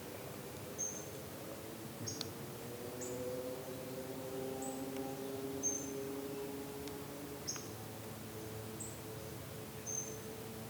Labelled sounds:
Hawfinch (Coccothraustes coccothraustes)